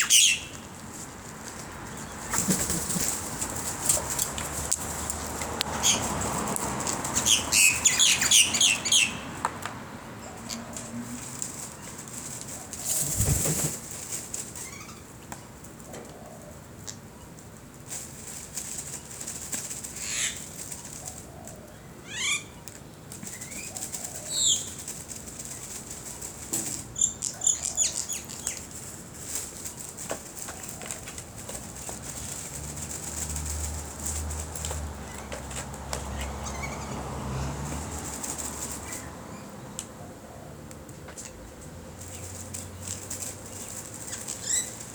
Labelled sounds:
Common Myna (Acridotheres tristis)
- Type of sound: song